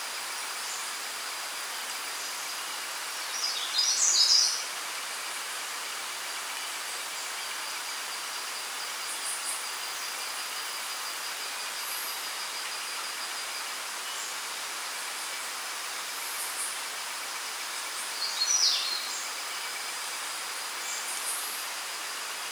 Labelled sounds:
Island Leaf Warbler (Phylloscopus poliocephalus)
- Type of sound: song